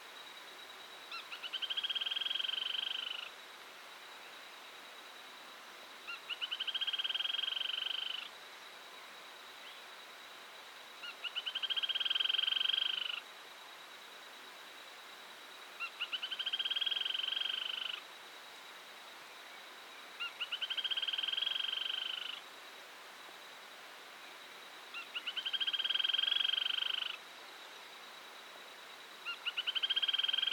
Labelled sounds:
Cinereous-breasted Spinetail (Synallaxis hypospodia)
- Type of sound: call